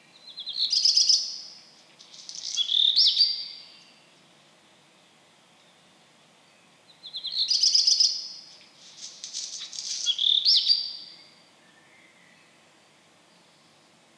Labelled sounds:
Black Redstart (Phoenicurus ochruros)
- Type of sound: nocturnal flight call